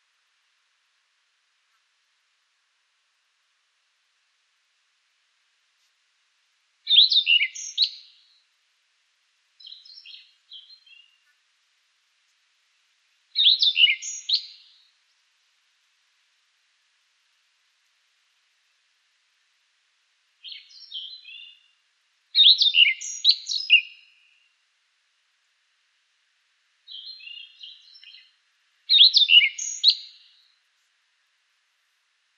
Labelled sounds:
Orange-billed Nightingale-Thrush (Catharus aurantiirostris)
- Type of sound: song